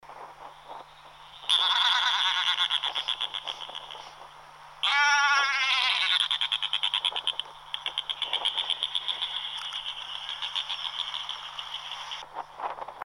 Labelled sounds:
Shy Albatross (Thalassarche cauta)
- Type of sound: nesting birds in colony
- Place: Aukland Islands, New Zealand
- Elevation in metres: 250
- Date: 2000-11-27 09:00
- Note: taken of a video. Most calls made as member of pair arrived